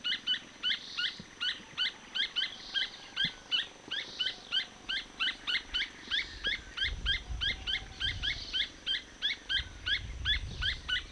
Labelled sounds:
Rusty-backed Spinetail (Cranioleuca vulpina)
- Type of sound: call, duet, song
- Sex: female, male
- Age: adult
- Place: Palestina, Baures, Itenez, Beni Department, Bolivia
- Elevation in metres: 170
- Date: 2020-11-09 06:19